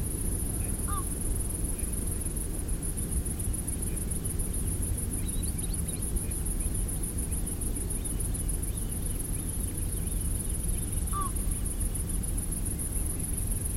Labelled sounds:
Eurasian Bittern (Botaurus stellaris)
- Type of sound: nocturnal flight call